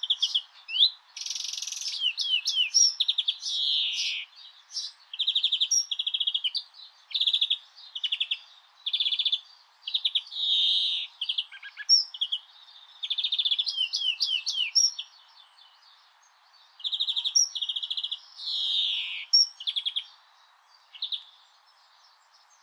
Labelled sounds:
European Greenfinch (Chloris chloris)
- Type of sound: song